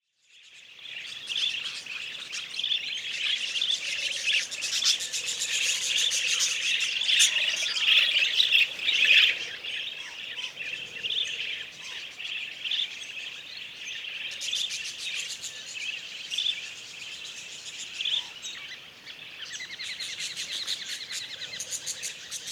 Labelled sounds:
Budgerigar (Melopsittacus undulatus)
- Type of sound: call, flight call
- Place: Mutawintji National Park, New South Wales, Australia
- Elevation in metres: 220
- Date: 2016-09-07 07:30